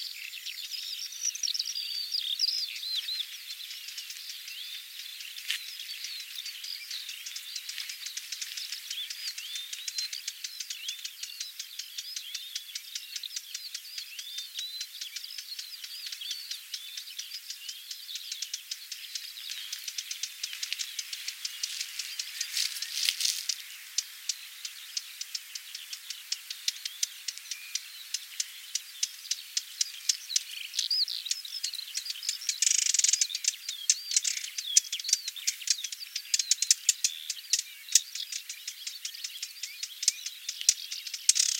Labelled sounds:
Lesser Whitethroat (Curruca curruca)